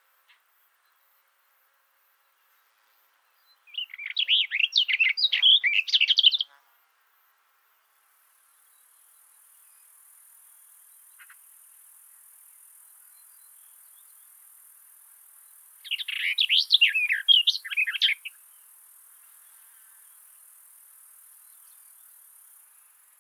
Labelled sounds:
Barred Warbler (Curruca nisoria)
- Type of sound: song